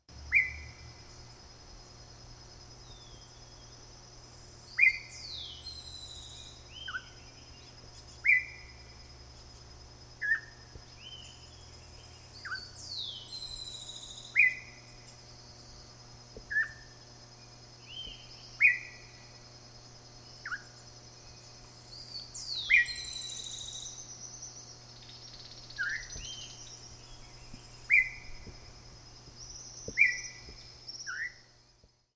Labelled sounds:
Black-striped Sparrow (Arremonops conirostris)
- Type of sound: song
- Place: Pichincha, Ecuador
- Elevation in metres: 1700
- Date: 2016-07-18 09:30
- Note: Very simple warbling song given by bird along roadside just below entrance to Septimo Paraiso Lodge. Perched in open, roadside bushes